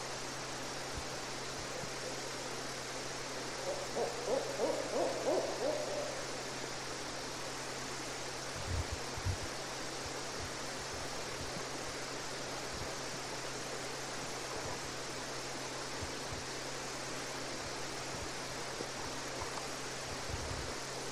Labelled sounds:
Barred Owl (Strix varia)